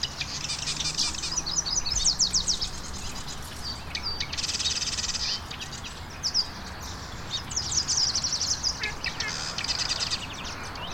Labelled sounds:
Violet-green Swallow (Tachycineta thalassina)
- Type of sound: call